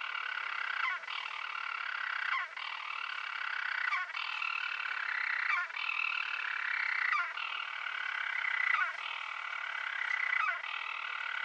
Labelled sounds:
European Storm Petrel (Hydrobates pelagicus)